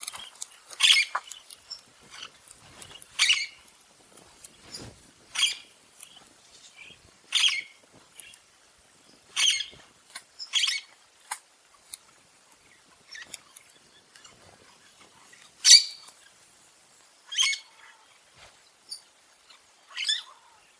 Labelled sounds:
Red-winged Parrot (Aprosmictus erythropterus)
- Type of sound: call
- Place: Bladensburg NP, Winton, Australia
- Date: 2009-06-20
- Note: female calling from a tree